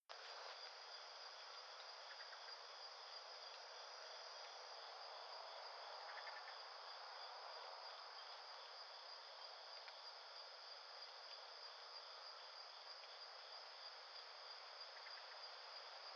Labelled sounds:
Wood Thrush (Hylocichla mustelina)
- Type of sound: call
- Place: Andersonville, Anderson County, Tennessee, United States
- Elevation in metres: 280
- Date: 2018-10-03 07:00